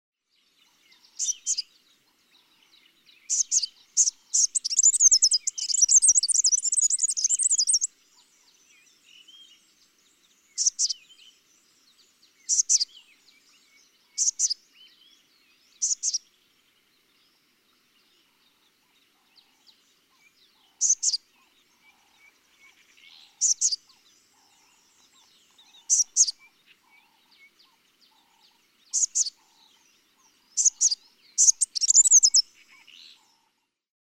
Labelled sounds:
Southern Double-collared Sunbird (Cinnyris chalybeus)